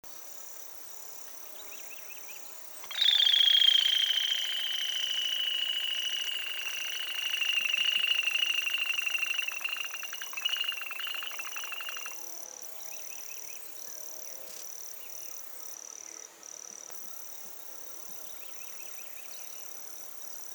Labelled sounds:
Russet-crowned Crake (Rufirallus viridis)
- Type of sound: song
- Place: Guajará-Mirim, RO. Rio Pakaás Novos, Brazil
- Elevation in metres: 120
- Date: 2003-03-29 08:54
- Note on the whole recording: Cajueiro trail. Overgrown cultivated area with low vegetation. After playback of pre-recorded song